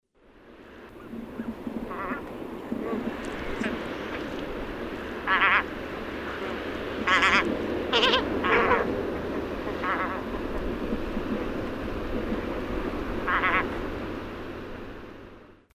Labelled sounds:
Chilean Flamingo (Phoenicopterus chilensis)
- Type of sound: call
- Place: Guayas: "Ecuasal", near Salinas, Santa Elena Peninsula, Ecuador
- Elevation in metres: 10
- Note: Moore et al. 2013: Bird Sounds of Ecuador DVD 25 birds feeding, resting and quarreling in a pond